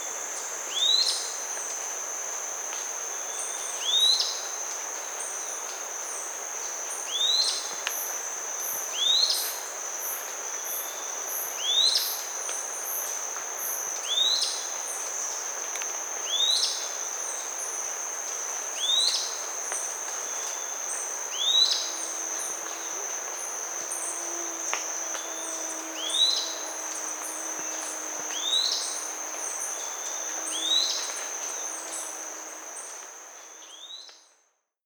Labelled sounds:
Zimmer's Flatbill (Tolmomyias assimilis)
- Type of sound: song
- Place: Reserva Natural La Isla Escondida, Orito, Putumayo, Colombia
- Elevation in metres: 850
- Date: 2020-12-18 11:30